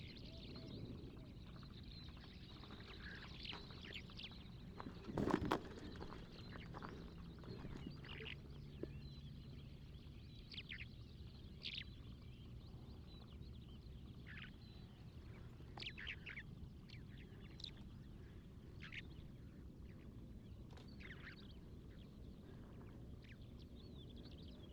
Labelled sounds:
Bimaculated Lark (Melanocorypha bimaculata)
- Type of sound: flight call
- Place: Dubai, United Arab Emirates
- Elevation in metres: 110
- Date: 2023-02-05 09:00